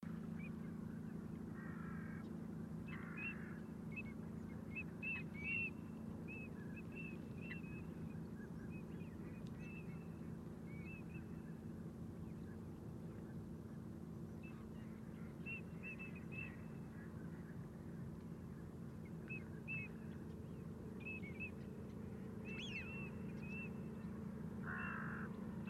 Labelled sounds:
Eurasian Teal (Anas crecca)
- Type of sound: call
- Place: Izumi-shi, Kagoshima-ken, Japan
- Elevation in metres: 0
- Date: 2015-01-26 10:00